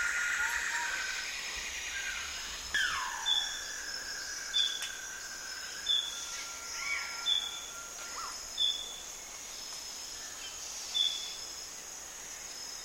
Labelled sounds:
Banded Broadbill (Eurylaimus javanicus)
- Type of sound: call